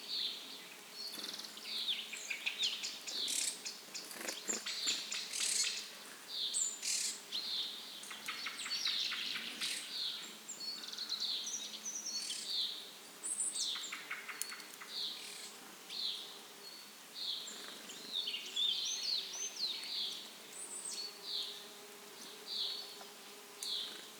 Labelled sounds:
Coal Tit (Periparus ater)
- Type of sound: call